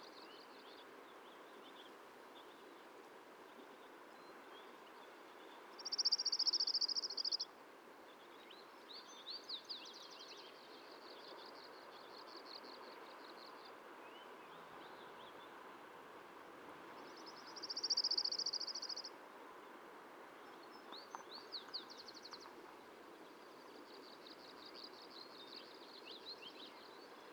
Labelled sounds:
Orange-crowned Warbler (Leiothlypis celata)
- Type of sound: song